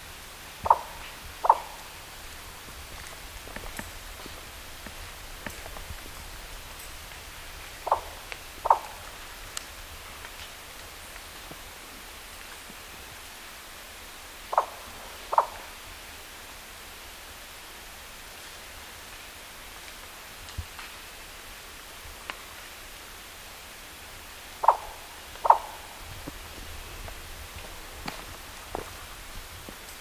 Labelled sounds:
Cinnabar Boobook (Ninox ios)
- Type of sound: call